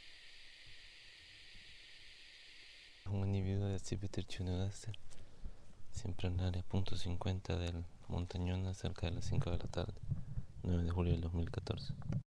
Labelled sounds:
White-breasted Hawk (Accipiter chionogaster)